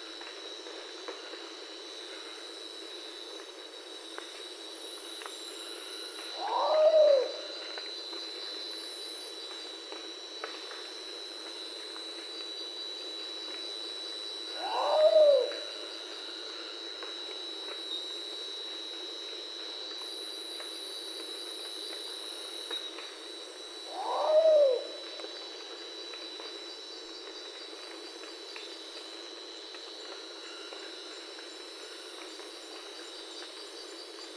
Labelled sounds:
Long-tailed Potoo (Nyctibius aethereus)
- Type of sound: song